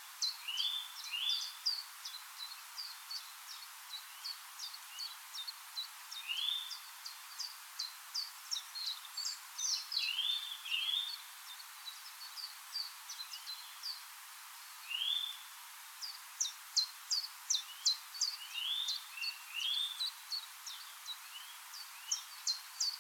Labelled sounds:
European Robin (Erithacus rubecula)
- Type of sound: song